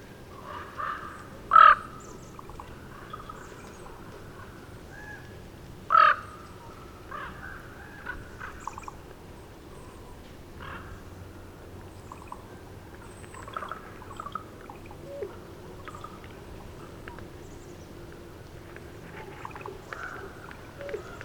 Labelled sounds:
Northern Raven (Corvus corax)
- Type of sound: call